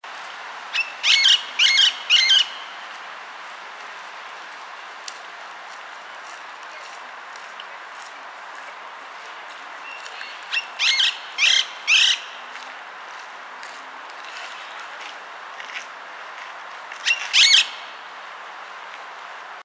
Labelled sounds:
Alexandrine Parakeet (Psittacula eupatria)
- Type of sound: call
- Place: Köln, Flora und Botanischer Garten, Germany
- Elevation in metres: 50
- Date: 2019-12-26 13:41